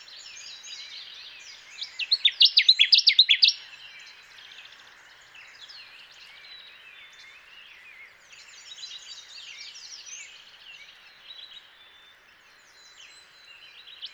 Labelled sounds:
Connecticut Warbler (Oporornis agilis)